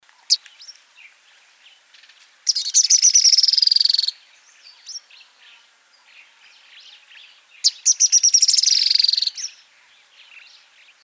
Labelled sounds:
Namaqua Warbler (Phragmacia substriata)
- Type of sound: song
- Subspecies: substriata
- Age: adult
- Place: 70km S of Calvinia on Route 355, Hantam Municipality, Namakwa, Northern Cape, South Africa
- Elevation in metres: 400
- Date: 2019-10-23 12:23